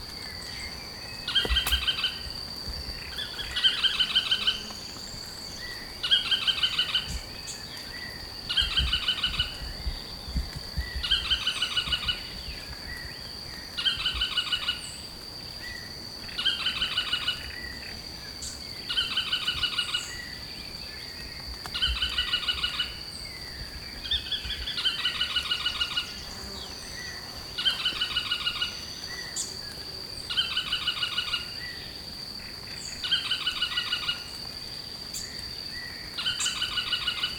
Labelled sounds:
White-eyed Foliage-gleaner (Automolus leucophthalmus)
- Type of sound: song